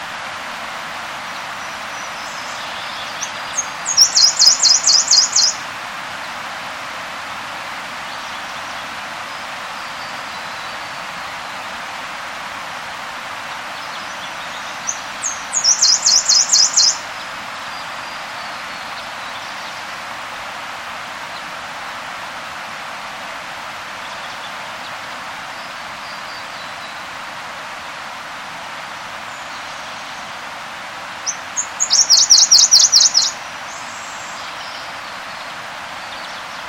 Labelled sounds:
Claudia's Leaf Warbler (Phylloscopus claudiae)
- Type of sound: song
- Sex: male
- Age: adult
- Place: Tang Jia He Nature Reserve, Sichuan, China
- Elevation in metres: 2500
- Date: 2016-05-20 08:30